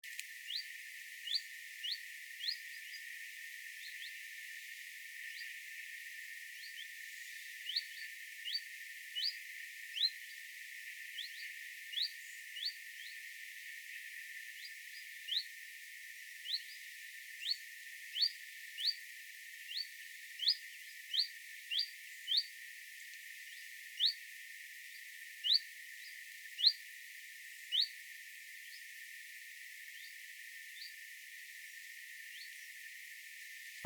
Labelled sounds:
Common Chiffchaff (Phylloscopus collybita)
- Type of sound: call
- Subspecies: abietinus
- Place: Cheboksary, gorod Cheboksary, Республика Чувашская - Чувашия, Russian Federation
- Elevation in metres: 190
- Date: 2016-10-05 09:30